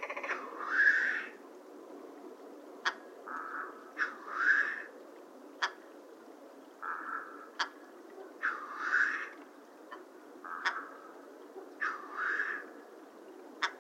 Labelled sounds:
Black Grouse (Lyrurus tetrix)